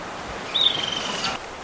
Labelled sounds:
Streak-headed Woodcreeper (Lepidocolaptes souleyetii)
- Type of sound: song
- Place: Bosque de Pomac, Lambayeque, Peru
- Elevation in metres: 80
- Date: 2014-05-13 11:00